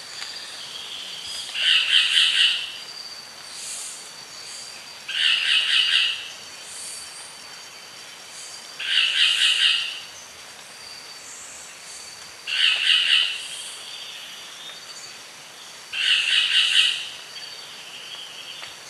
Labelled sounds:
Pernambuco Foliage-gleaner (Automolus lammi)
- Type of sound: song